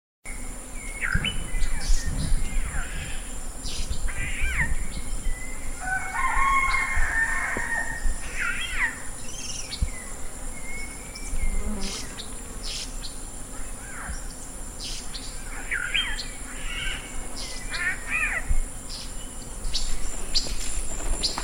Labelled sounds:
Principe Starling (Lamprotornis ornatus)
- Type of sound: song
- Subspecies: ornatus
- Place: Sao Andrade, Principe, Sao Tome
- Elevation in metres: 60
- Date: 2013-04-24 16:00
- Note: Several individuals were observed raiding nests of Principe Weaver for eggs and/or nestlings